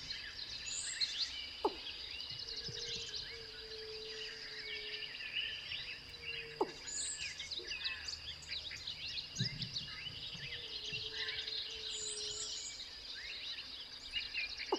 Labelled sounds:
Lesser Roadrunner (Geococcyx velox)
- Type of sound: call